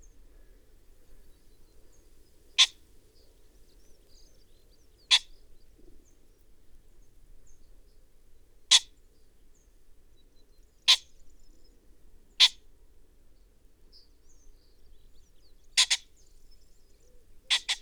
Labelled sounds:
Common Pheasant (Phasianus colchicus)
- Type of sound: call, song
- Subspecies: colchicus
- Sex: male
- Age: adult
- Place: Ryedale District (near West Lutton), North Yorkshire, England, United Kingdom
- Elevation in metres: 90
- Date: 2022-07-13 05:39